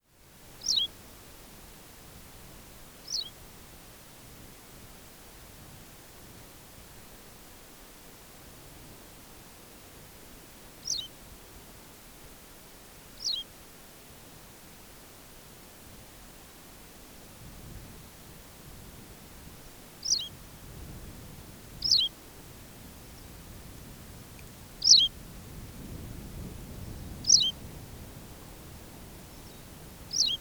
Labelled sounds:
Berthelot's Pipit (Anthus berthelotii)
- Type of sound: song
- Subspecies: berthelotii
- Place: Madeira, Madeira, Portugal
- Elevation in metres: 1400
- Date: 2016-04-28 15:50
- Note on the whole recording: Same bird as XC315222